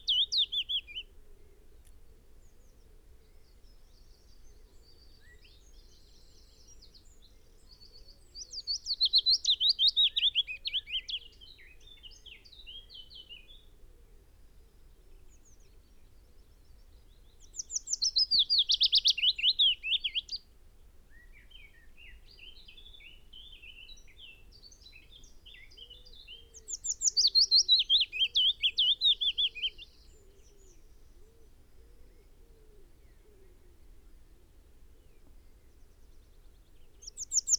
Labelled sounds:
Willow Warbler (Phylloscopus trochilus)
- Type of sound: song